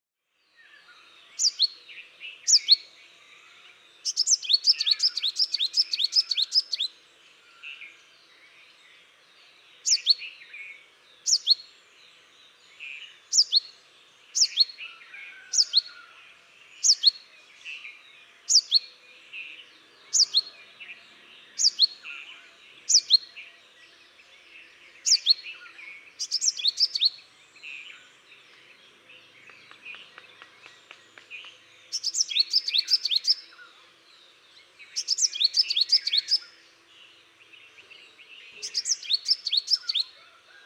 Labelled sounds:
Loten's Sunbird (Cinnyris lotenius)
- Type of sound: song
- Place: Kitulgala village area, Sri Lanka
- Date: 2016-03-22 5:45